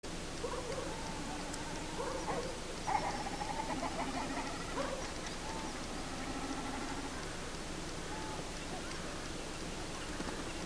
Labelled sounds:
Willow Ptarmigan (Lagopus lagopus)
- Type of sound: song
- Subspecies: koreni
- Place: Khonuu, Momskiy Natsional'nyy Ulus, Respublika Sakha (Yakutiya), Russian Federation
- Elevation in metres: 200
- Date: 2021-06-08 05:00